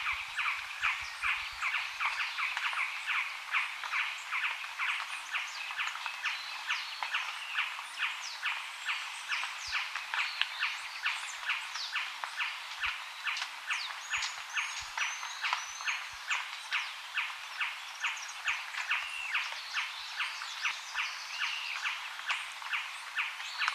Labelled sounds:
Rufous-vented Tapaculo (Scytalopus femoralis)